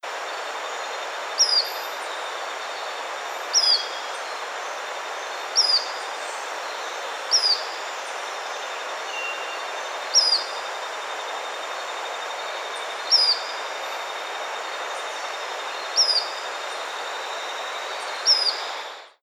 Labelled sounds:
Black Phoebe (Sayornis nigricans)
- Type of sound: song
- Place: Rio Claro, Doradal, Antioquia, Colombia
- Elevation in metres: 400
- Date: 2018-07-16 06:00